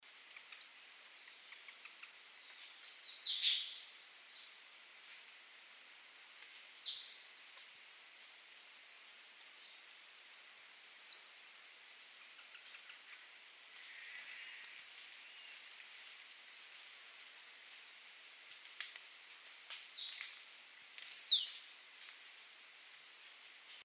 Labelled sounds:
Red-headed Manakin (Ceratopipra rubrocapilla)
- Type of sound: call
- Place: Michelin forest reserve, Ituberá, BA, Brazil
- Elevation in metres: 300
- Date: 2007-09-28 11:30